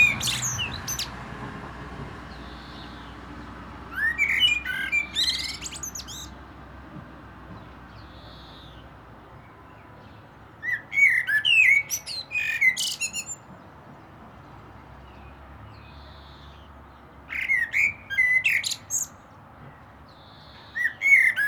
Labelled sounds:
Common Blackbird (Turdus merula)
- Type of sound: song